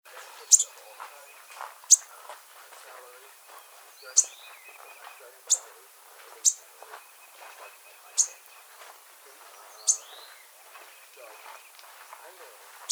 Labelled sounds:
Colima Warbler (Leiothlypis crissalis)
- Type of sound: call
- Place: Boot Springs, Chisos Mts, Brewster Co., TX, United States
- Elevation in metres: 2100
- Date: 2007-04-25 14:00
- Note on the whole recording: Natural calls from foraging bird (low in oak scrub: 5-8m)